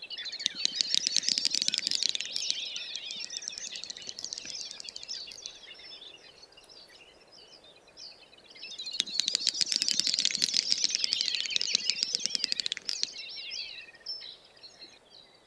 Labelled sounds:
Great Snipe (Gallinago media)
- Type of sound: lekking display male